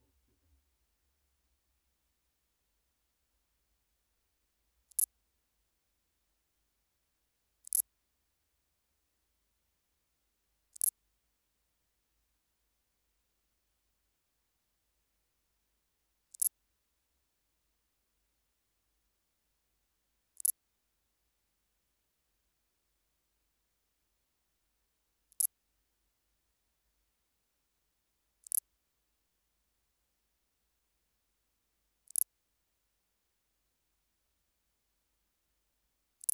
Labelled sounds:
Corsican Saddle Bush-cricket (Corsteropleurus chopardi)
- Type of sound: calling song